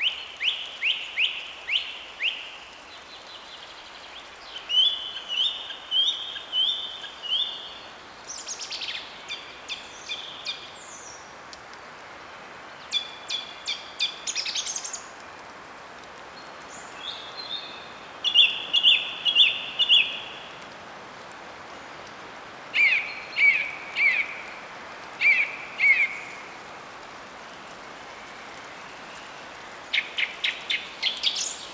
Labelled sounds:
Song Thrush (Turdus philomelos)
- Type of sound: song